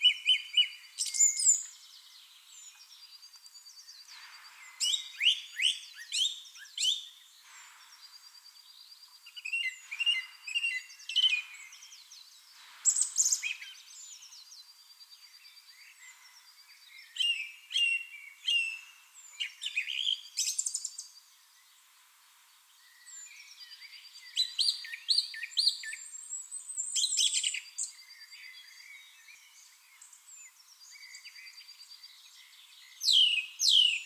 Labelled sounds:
Song Thrush (Turdus philomelos)
- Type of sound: song